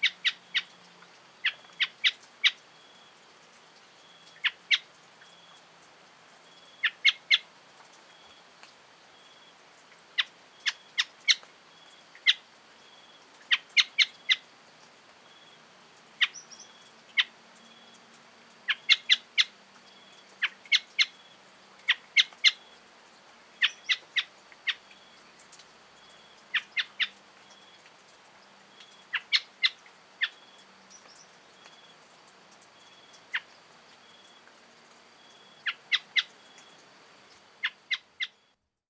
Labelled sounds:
Great Thrush (Turdus fuscater)
- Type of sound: call